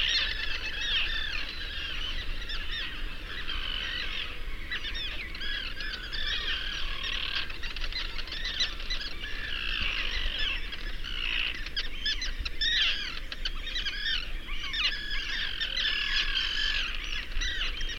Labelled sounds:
Common Tern (Sterna hirundo)
- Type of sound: alarm call